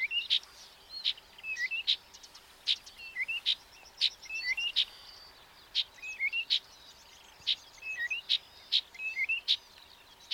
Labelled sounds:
Blyth's Reed Warbler (Acrocephalus dumetorum)
- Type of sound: song